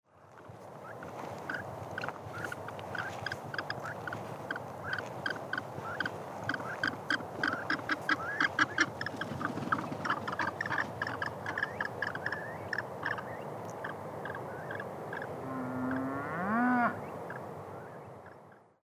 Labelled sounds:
Andean Goose (Chloephaga melanoptera)
- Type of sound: alarm notes
- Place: Embalse El Yeso, Chile
- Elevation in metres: 2800
- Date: 2008-02-22 07:00
- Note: 3 birds sounded and flushed after my arrival. Bos taurus (Sorry, couldn't erase it!)